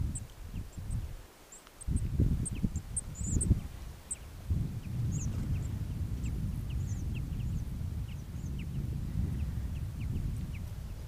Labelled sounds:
Hawfinch (Coccothraustes coccothraustes)
- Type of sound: flight call
- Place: Roccabruna, Provincia di Cuneo, Piemonte, Italy
- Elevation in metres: 1700
- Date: 2017-10-15 10:00